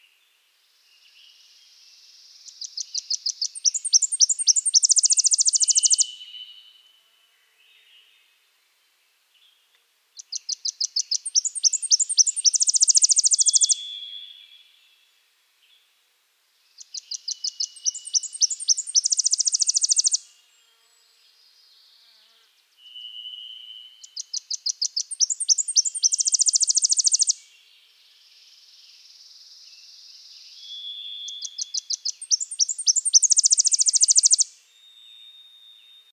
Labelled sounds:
Tennessee Warbler (Leiothlypis peregrina)
- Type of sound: song